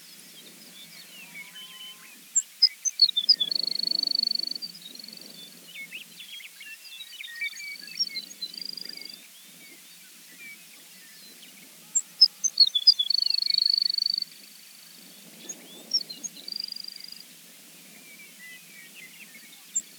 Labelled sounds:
Baird's Sparrow (Centronyx bairdii)
- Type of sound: song